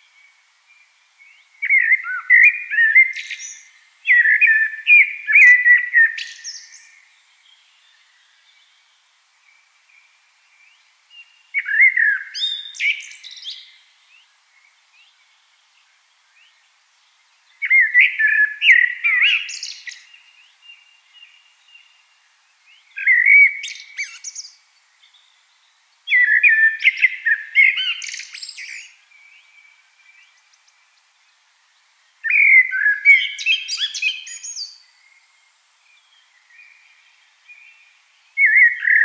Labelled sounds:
Common Blackbird (Turdus merula)
- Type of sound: song